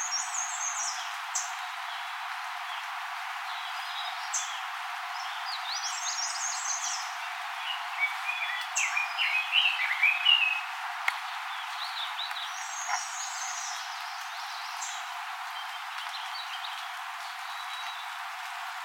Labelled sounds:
Pygmy Cupwing (Pnoepyga pusilla)
- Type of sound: call